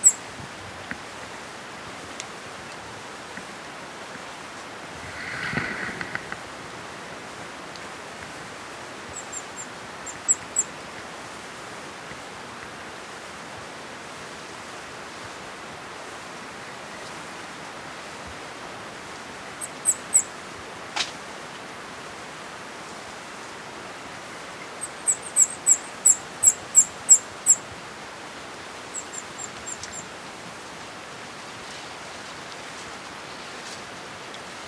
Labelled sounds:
Masked Mountain Tanager (Tephrophilus wetmorei)
- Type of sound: call